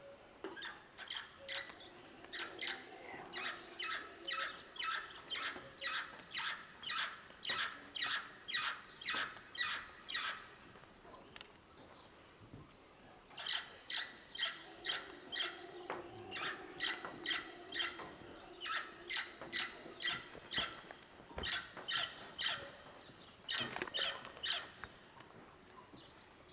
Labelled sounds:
Northern Mealy Amazon (Amazona guatemalae)
- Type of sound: call
- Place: Refugio Bartola, El Castillo, Departamento de Río San Juan, Nicaragua
- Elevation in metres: 70
- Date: 2017-03-11 06:15